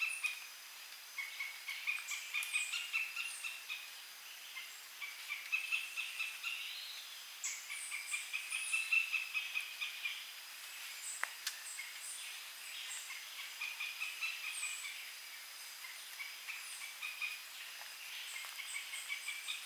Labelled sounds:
White-chinned Thrush (Turdus aurantius)